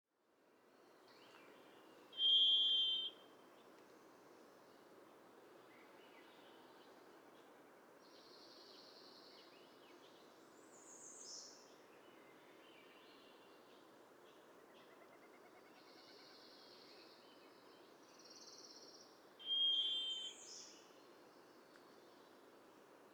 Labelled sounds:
Varied Thrush (Ixoreus naevius)
- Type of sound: call, song
- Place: Eagle River Nature Center, Anchorage, Alaska, United States
- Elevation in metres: 150
- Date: 2017-06-19 08:33